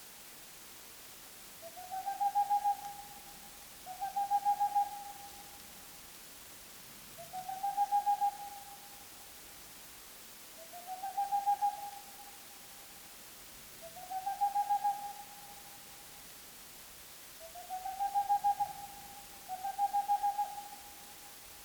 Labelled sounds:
Boreal Owl (Aegolius funereus)